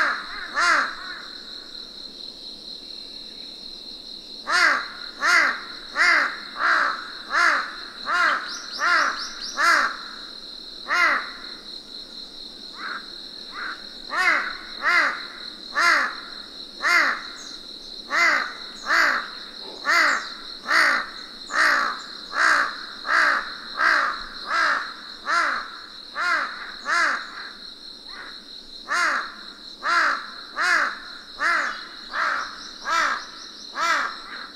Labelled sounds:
Large-billed Crow (Corvus macrorhynchos)
- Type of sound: call